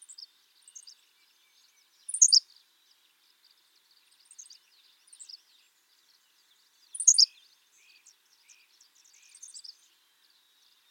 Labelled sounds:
Henslow's Sparrow (Centronyx henslowii)
- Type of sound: song